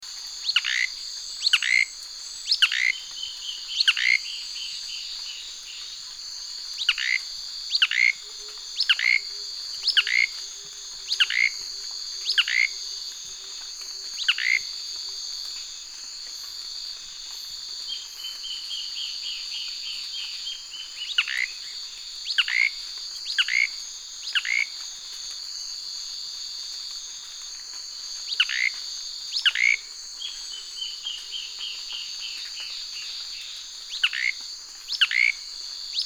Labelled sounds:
Blue-crowned Manakin (Lepidothrix coronata)
- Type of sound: song
- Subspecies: coronata
- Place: Yasuní Research Station, Parque Nacional Yasuní, Orellana, Ecuador
- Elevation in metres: 250
- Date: 2011-01-07 07:10